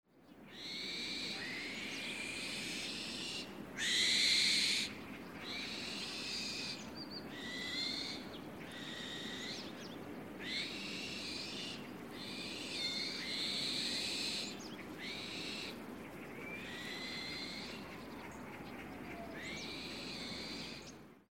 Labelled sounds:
Black-winged Kite (Elanus caeruleus)
- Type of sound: begging call
- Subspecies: caeruleus
- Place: Tongzhou, Beijing, China
- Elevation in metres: 50
- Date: 2022-11-20 12:00